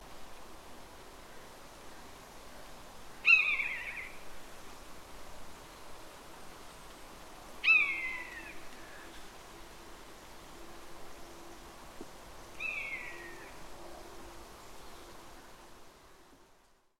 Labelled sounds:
Common Buzzard (Buteo buteo)
- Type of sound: flight call
- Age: adult
- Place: Berneuil, Charente-Maritime, Nouvelle-Aquitaine, France
- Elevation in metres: 10
- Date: 2019-10-17 15:30